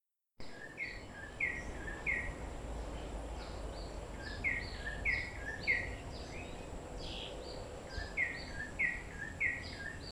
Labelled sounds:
Rufous-tailed Tailorbird (Orthotomus sericeus)
- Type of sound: song
- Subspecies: sericeus
- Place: Stapok area of Batu Kawa, Bahagian Kuching, Sarawak, Malaysia
- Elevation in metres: 10
- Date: 2021-02-21 09:42